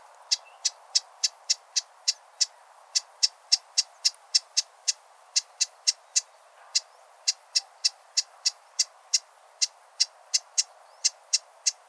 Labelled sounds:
Lanceolated Warbler (Locustella lanceolata)
- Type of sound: call